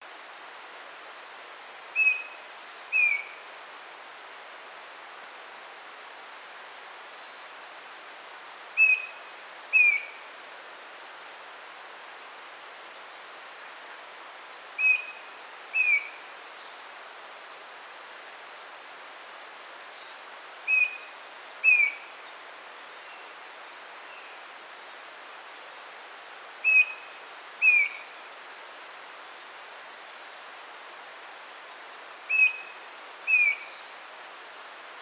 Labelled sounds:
Chestnut-backed Antbird (Poliocrania exsul)
- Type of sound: song
- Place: Tárcoles (near Tarcoles), Garabito, Puntarenas Province, Costa Rica
- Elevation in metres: 50
- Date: 2024-01-07 16:00